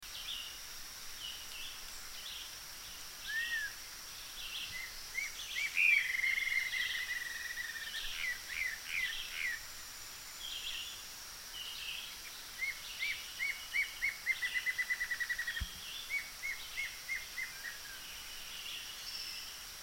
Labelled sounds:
Swainson's Flycatcher (Myiarchus swainsoni)
- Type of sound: song
- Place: Morro da Turquia, Pomerode, Santa Catarina, Brazil
- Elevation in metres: 400
- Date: 2010-01-02 6:40